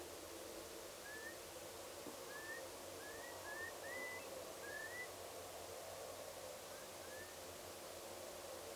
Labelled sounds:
Eurasian Curlew (Numenius arquata)
- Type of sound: flight call, nocturnal flight call
- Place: Tjele, Viborg Municipality, Central Denmark Region, Denmark
- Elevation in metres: 10
- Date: 2022-04-07 04:30